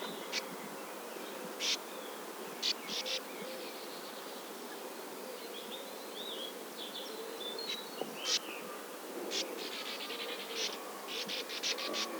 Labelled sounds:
Sand Martin (Riparia riparia)
- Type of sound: call